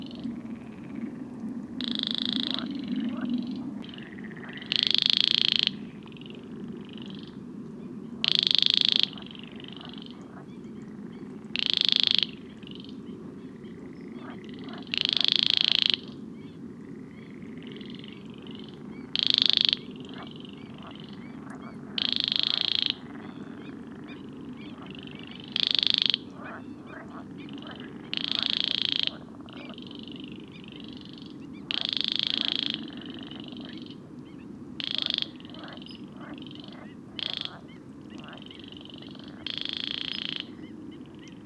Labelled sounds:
Baillon's Crake (Zapornia pusilla)
- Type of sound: duet, song
- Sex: male
- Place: Arrondissement du Havre (near Sandouville), Seine-Maritime, Normandie, France
- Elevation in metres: 0
- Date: 2021-06-11 23:30
- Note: dodotronic parabolic stereo mic + Tascam DR05X background : edible frog - black-winged stilt - plane duet with 2 males (1 close to the mic )